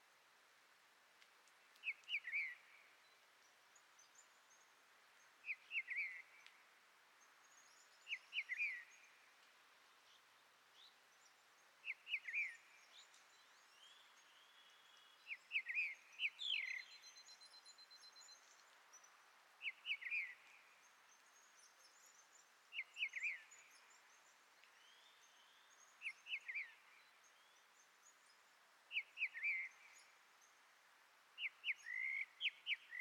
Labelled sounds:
Tropical Mockingbird (Mimus gilvus)
- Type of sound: song
- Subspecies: melanopterus
- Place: Barcelona de Indios, Bolívar, Colombia
- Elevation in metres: 2
- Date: 2016-12-05 06:50
- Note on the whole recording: Singing from top of pole near the edge of horse pasture/wet meadow . Recording filtered. Dark-eyed. Photo available upon request